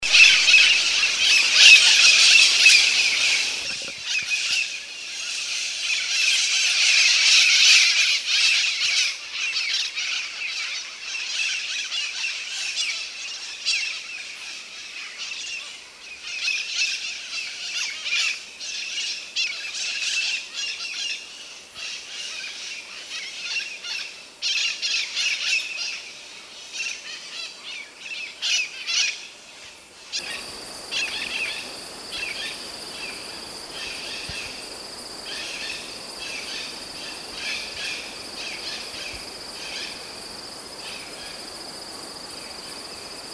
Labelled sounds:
Mitred Parakeet (Psittacara mitratus)
- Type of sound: call
- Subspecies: mitratus
- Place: Calilegua National Park, Jujuy, Argentina
- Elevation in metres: 1000
- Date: 2009-03-13
- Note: Several birds in a flock that spooked then circled the canopy